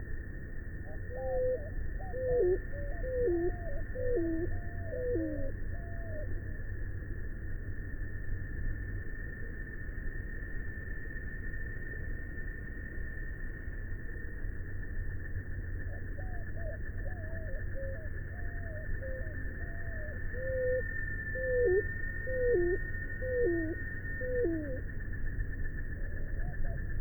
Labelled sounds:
Lesser Roadrunner (Geococcyx velox)
- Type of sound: song
- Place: San Pablo Etla, San Pablo Etla, Oaxaca, Mexico
- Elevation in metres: 1700
- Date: 2021-04-24 10:00